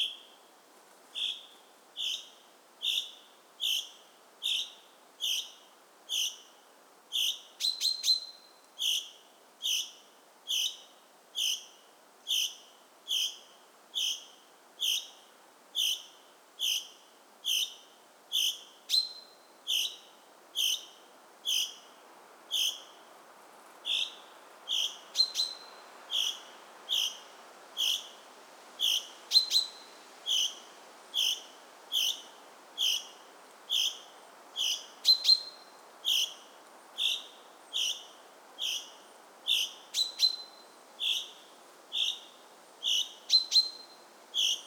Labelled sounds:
Common Chaffinch (Fringilla coelebs)